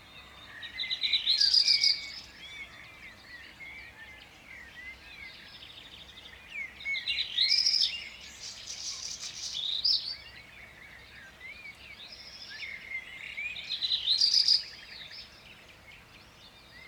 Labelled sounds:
Black Redstart (Phoenicurus ochruros)